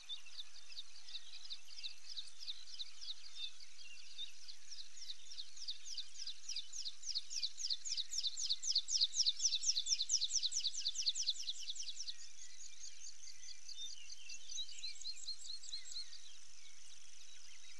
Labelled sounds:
Meadow Pipit (Anthus pratensis)
- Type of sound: song
- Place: Lawki Swamp, Biebrza NP, Gm. Trzcianne, moniecki, podlaskie, Poland
- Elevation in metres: 100
- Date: 2020-06-16 5:10
- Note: swamp, automatic record